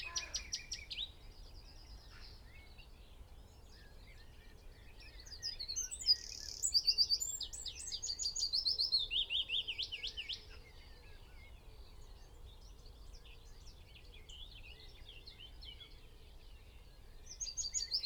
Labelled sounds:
Willow Warbler (Phylloscopus trochilus)
- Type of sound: song